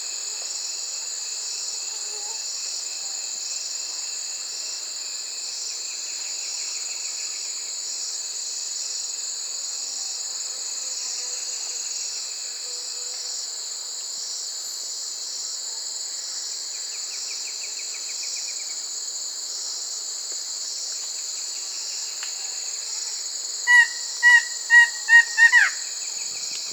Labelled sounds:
Mouse-colored Antshrike (Thamnophilus murinus)
- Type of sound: song